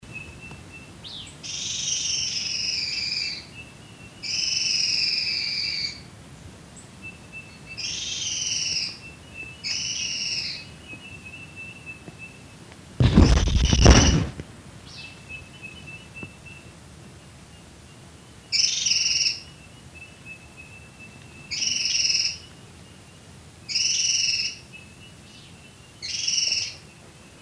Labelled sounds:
Brown-rumped Tapaculo (Scytalopus latebricola)
- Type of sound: alarm call
- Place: Magdalena: San Lorenzo ridge, Sierra Nevada de Santa Marta, Colombia
- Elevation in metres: 2550
- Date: 2007-02-03 07:35
- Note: Bamboo thicket in humid forest. Krabbe (2008) cut 13. Tape reference: A 214-220